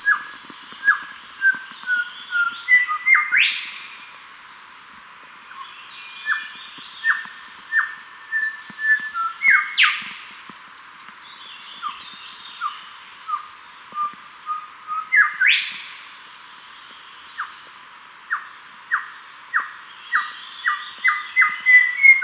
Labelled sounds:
Black-chinned Whistler (Pachycephala mentalis)
- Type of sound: song
- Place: Kali Batu Putih, Halmahera, Indonesia
- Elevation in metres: 90
- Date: 1997-08-01
- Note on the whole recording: Some low-frequency filtering